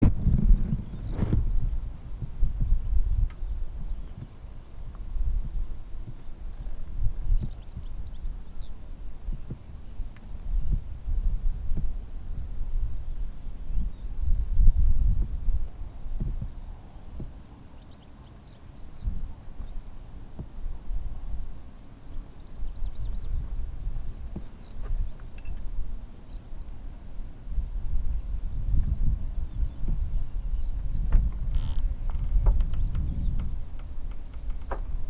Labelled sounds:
Western Yellow Wagtail (Motacilla flava)
- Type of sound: song
- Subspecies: iberiae
- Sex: male
- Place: adriano, dos hermanas, sevilla, andalucía, Spain
- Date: 2014-05-06
- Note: A litle villaje with plantations mixed with natural vegetation, and a river near it. un pequeño pueblo rodeado de un mosaico de cultivos y vegetación natural con un pequeño río cerca